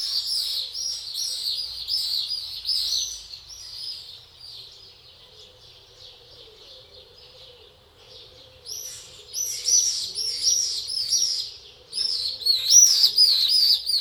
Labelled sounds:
Pallid Swift (Apus pallidus)